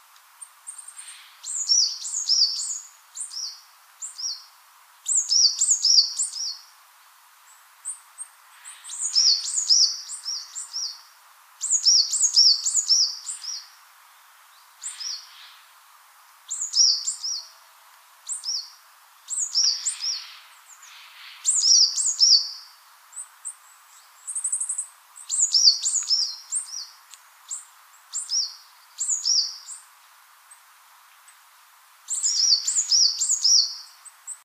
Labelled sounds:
Coal Tit (Periparus ater)